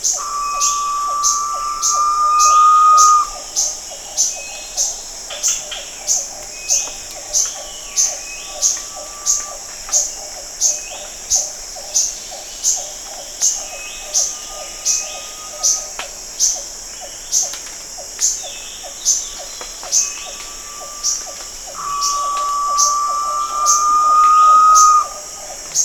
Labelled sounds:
Black-crowned Pitta (Erythropitta ussheri)
- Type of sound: song